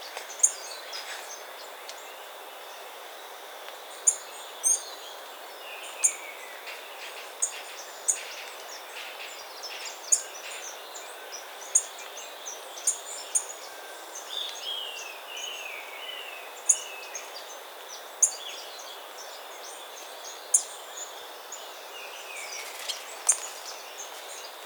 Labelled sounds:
Black-eared Hemispingus (Sphenopsis melanotis)
- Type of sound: call
- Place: Ibagué, Tolima, Colombia
- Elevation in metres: 2100
- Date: 2020-07-23 06:00